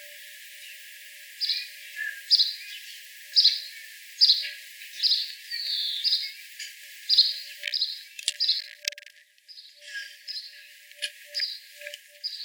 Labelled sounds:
European Greenfinch (Chloris chloris)
- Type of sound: song